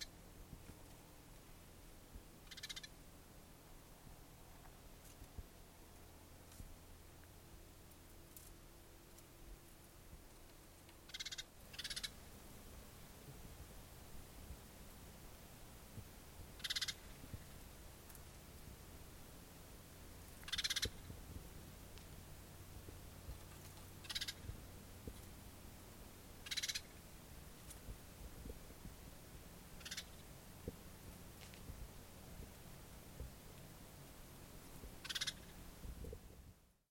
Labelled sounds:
Desert Sparrow (Passer simplex)
- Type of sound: call